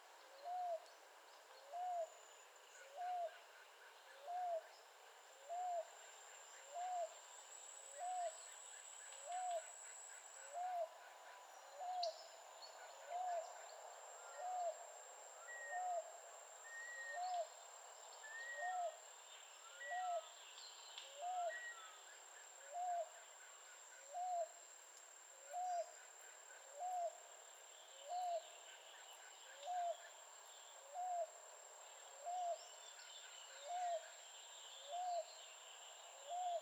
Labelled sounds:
Common Ground Dove (Columbina passerina)
- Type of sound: song